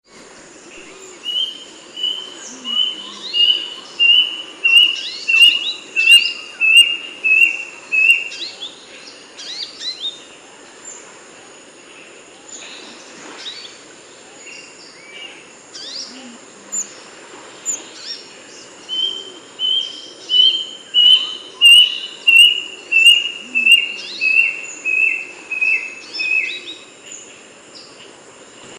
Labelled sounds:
Brush Cuckoo (Cacomantis variolosus)
- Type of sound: song
- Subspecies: infaustus
- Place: Salawati Island, Papua Barat, Indonesia
- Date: 2009-07-25